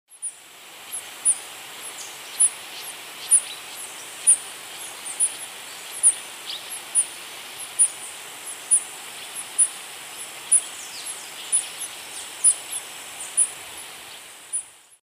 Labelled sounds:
Yellow-green Tanager (Bangsia flavovirens)
- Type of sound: begging call
- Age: nestling
- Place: Esmeraldas: Lita-San Lorenzo road W of Alto Tambo, Ecuador
- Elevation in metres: 545
- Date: 2001-06-13 11:15